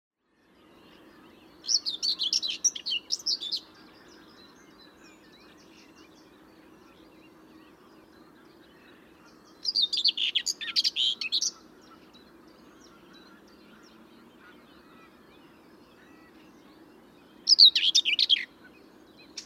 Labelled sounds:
Common Whitethroat (Curruca communis)
- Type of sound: song
- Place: Mechels Broek, Mechelen, Antwerpen, Belgium
- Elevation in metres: 0
- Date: 2020-04-16 08:45